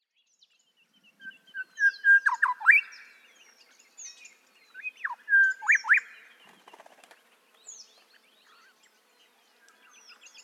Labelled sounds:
Grey Shrikethrush (Colluricincla harmonica)
- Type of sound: song
- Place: Gluepot, South Australia, Australia
- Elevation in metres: 70
- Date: 2016-08-31 09:00
- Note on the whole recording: Variety of song phrases from a single bird